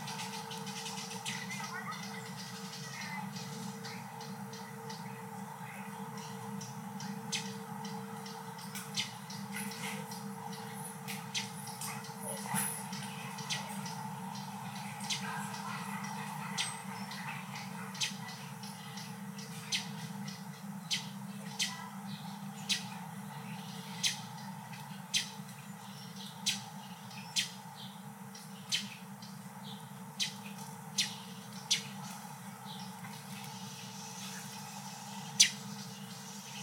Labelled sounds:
Eurasian Tree Sparrow (Passer montanus)